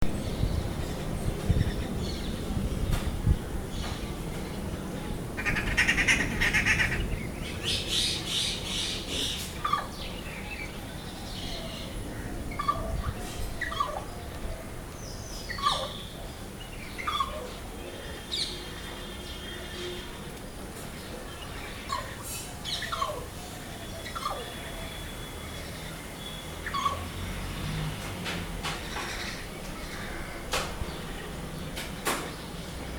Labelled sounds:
Grey Treepie (Dendrocitta formosae)
- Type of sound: call, song
- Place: Shivpuri, Hinoo, Ranchi, Jharkhand, India
- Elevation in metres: 05
- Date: 2013-09-13 15:24
- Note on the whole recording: The Grey Treepie, also known as the Himalayan Treepie, (Dendrocitta formosae) is an Asian treepie, a medium sized and long-tailed member of the crow family. They are widely distributed along the foothills of the Himalayas in South Asia and extending into Indo-china, southern mainland China and Taiwan. The populations vary in plumage and several are named as subspecies. Grey Treepies are omnivorous birds mostly thriving among dense foliage and in forests. They sometimes take part in mixed species flocks with laughingthrushes, especially the White-throated. Systematically together working through the hill forests and other trees, especially in the mornings. It is the same size as other Dendrocitta species and is separated from them by the overall grey colour of the body. White rump and a black tail. The face and throat are dark and black with a diffuse mask. The body is grey on the underside becoming whiter towards the vent. The back and scapulars are brownish. The crown and nape are greyish and the black wing has a prominent white carpal patch. The vent is rufous and the outer tail feathers and tips of the central feathers are black. This treepie is mostly an arboreal feeder but will take some food from the ground especially in cultivated regions. A wide range of insects and other invertebrates are taken including berries, nectar, grain and other seeds and also small reptiles, eggs and nestlings